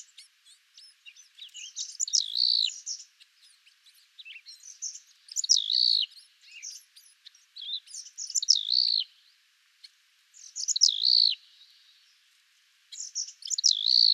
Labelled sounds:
Mexican Chickadee (Poecile sclateri)